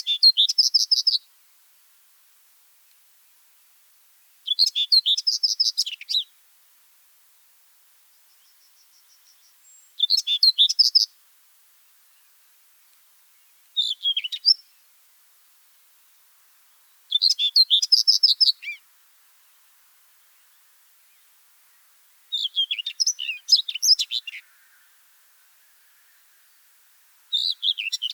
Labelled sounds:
Common Whitethroat (Curruca communis)
- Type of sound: song